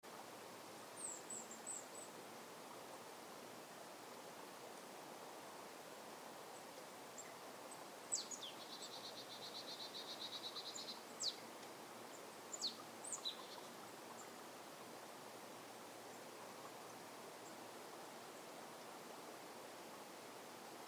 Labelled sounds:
Marsh Tit (Poecile palustris)
- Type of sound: call
- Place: Bobingen / Schwettinger -in Bayern, Germany
- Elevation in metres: 516
- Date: 2018-11-10